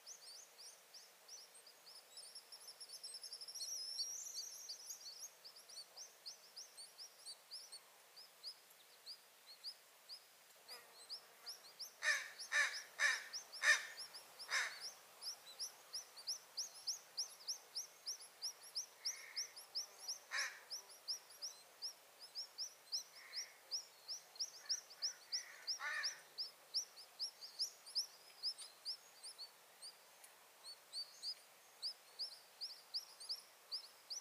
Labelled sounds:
Pigeon Guillemot (Cepphus columba)